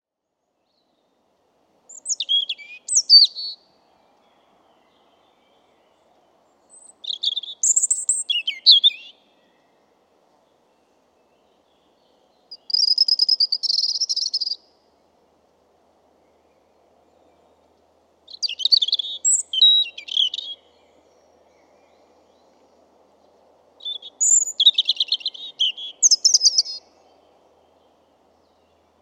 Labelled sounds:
European Robin (Erithacus rubecula)
- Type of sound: song
- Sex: male
- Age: adult
- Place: Lagoa de Alcaián, Coristanco, A Coruña, Galicia, Spain
- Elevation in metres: 400
- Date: 2024-04-12 19:00
- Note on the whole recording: SNR 60 dB (ISO/ITU)